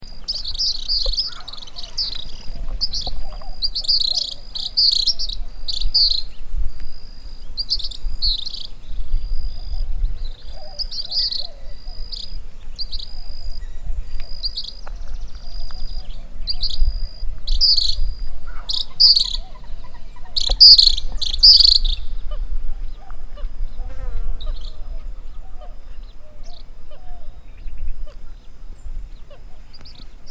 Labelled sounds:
Grey Kingbird (Tyrannus dominicensis)
- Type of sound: call
- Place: Laguna Cartagena WR, Lajas, Puerto Rico
- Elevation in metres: 10
- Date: 2014-03-10 08:38
- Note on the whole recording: Agonistic interactions between a few birds near the entrance to the dyke trail. Habitat is wetland reserve amid dry tropical forest/agricultural area